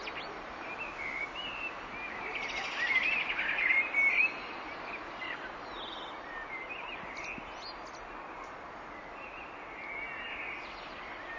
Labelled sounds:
Common Blackbird (Turdus merula)